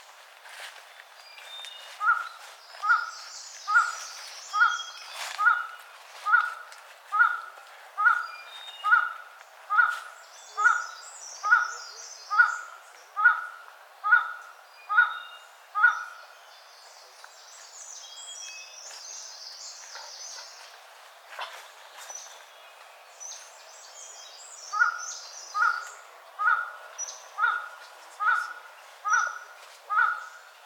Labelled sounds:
Highland Tinamou (Nothocercus bonapartei)
- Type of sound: song
- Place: Monteverde Cloudforest Reserve, Puntarenas, Costa Rica
- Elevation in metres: 1700
- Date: 2022-04-21 08:00
- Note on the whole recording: Same as XC717257